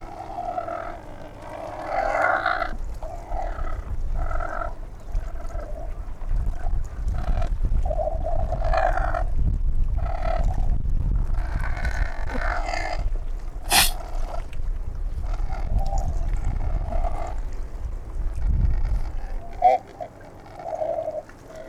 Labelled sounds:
Flightless Cormorant (Nannopterum harrisi)
- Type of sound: call, song
- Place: Galapagos, Fernandina, Punta Espinosa, Ecuador
- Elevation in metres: 0
- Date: 2013-02-19 10:30
- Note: This recording was made in a noisy colony of c.12 individuals. The vocalizations were made by a few displaying individuals both on land and in the water. Unfortunately a lot of noise by wind. At 0:13 a sound is produced by a nearby Sea Lion